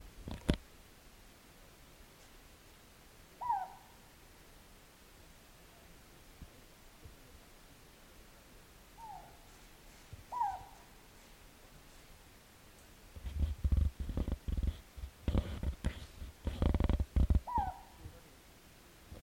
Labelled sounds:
Collared Scops Owl (Otus lettia)
- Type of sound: call
- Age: adult
- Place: latpanchar, Darjeeling, West Bengal, India
- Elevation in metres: 1100
- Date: 2020-02-27 19:00